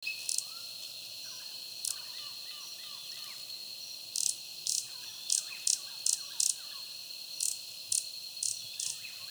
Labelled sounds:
Sapphire-spangled Emerald (Chionomesa lactea)
- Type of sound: flight call
- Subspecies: lactea
- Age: adult
- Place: Nanuque, Nanuque, Minas Gerais, Brazil
- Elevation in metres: 110
- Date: 2019-09-22 06:00
- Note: FCF 2764